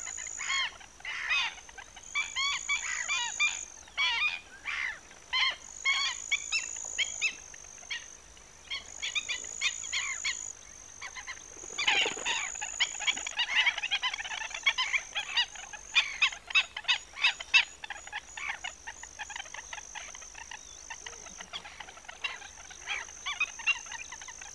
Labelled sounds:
Black-winged Stilt (Himantopus himantopus)